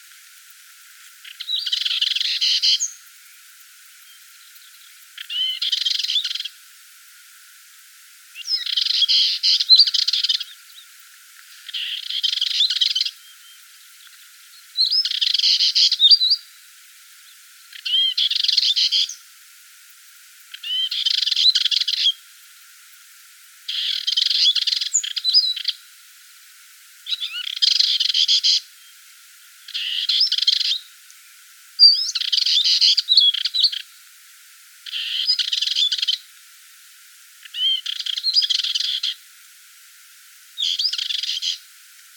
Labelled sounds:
Dartford Warbler (Curruca undata)
- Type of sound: song
- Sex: male
- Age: adult
- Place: Vitrolles, Bouches-du-Rhône, Provence-Alpes-Côte d'Azur, France
- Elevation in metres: 120
- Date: 2020-05-20 21:00
- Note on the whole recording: Bass cut 1400 Hz. In shrub